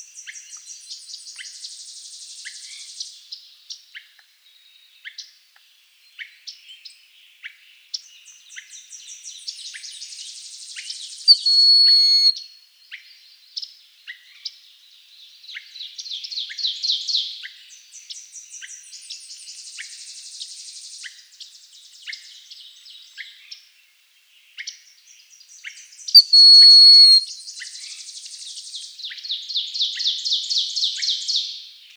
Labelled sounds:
Ovenbird (Seiurus aurocapilla)
- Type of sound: song